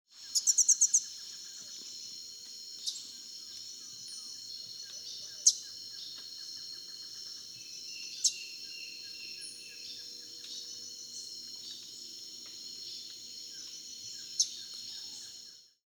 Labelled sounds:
Guira Tanager (Hemithraupis guira)
- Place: Colakreek, Para, Suriname
- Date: 2014-03-22 08:30